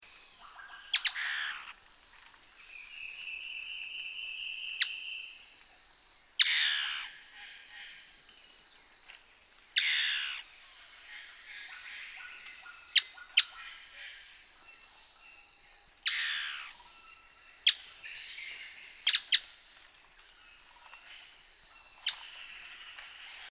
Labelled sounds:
Hairy-crested Antbird (Rhegmatorhina melanosticta)
- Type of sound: call
- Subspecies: melanosticta
- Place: Napo Wildlife Center, Orellana, Ecuador
- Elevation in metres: 250
- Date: 2012-01-30 09:30
- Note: two call types from a male bird in response to playback. Bird was at a large antswarm with Lunulated and White-cheeked Antbirds